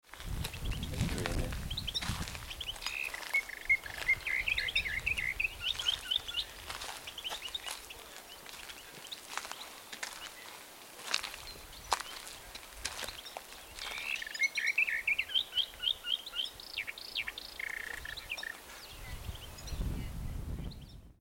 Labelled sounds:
Eastern Orphean Warbler (Curruca crassirostris)
- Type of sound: call
- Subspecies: crassirostris
- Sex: male
- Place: Cunda (Alibey) Island, Turkey
- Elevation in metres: 5
- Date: 2007-05-03 18:00
- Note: Two verses of song, with Goldfinch in the foreground